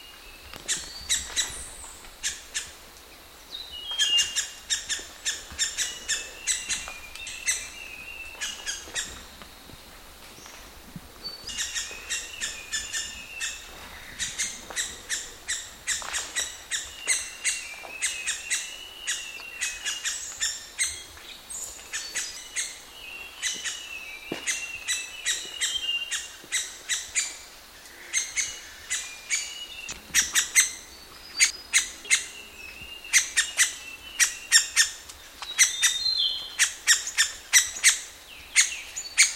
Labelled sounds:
Dark-eared Myza (Myza celebensis)
- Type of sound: call
- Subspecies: celebensis
- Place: Lore Lindu National Park, Sulawesi, Indonesia
- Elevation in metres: 1900
- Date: 2013-09-28 10:00